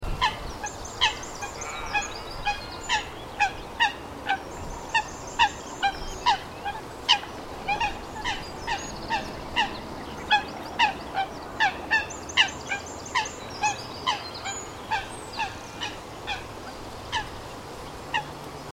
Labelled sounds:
Eurasian Coot (Fulica atra)
- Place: Lakenheath, Suffolk, United Kingdom
- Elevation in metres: 10
- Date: 2010-04-05